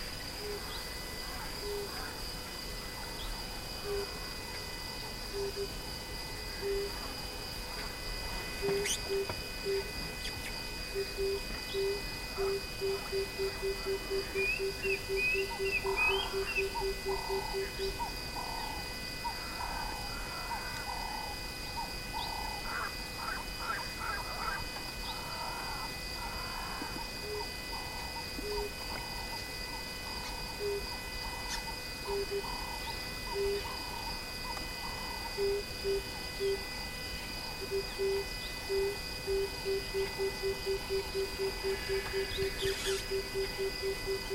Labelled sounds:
Tambourine Dove (Turtur tympanistria)
- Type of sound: song
- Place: Kannaland Local Municipality (near Buffelskloof), South Cape DC, Western Cape, South Africa
- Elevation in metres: 380
- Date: 2020-12-29 16:00